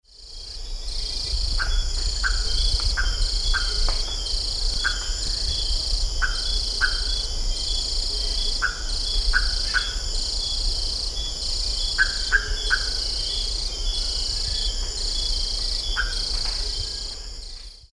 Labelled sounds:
Choco Poorwill (Nyctiphrynus rosenbergi)
- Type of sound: call
- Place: Esmeraldas: Awacachi Biological Corridor, Río Bogotá area, Ecuador
- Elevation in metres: 100